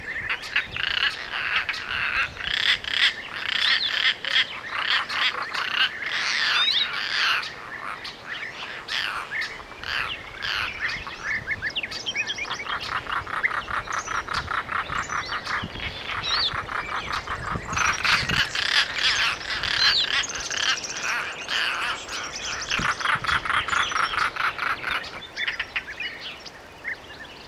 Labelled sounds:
European Roller (Coracias garrulus)
- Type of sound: call, song
- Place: Arrondissement de Montpellier (near Loupian), Hérault, Occitanie, France
- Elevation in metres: 10
- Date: 2023-05-29 10:00